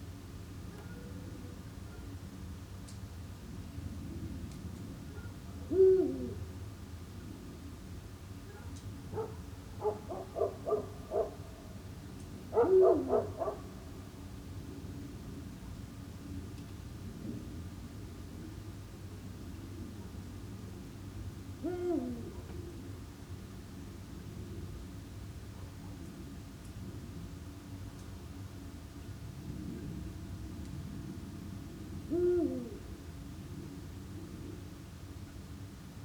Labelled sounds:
Eurasian Eagle-Owl (Bubo bubo)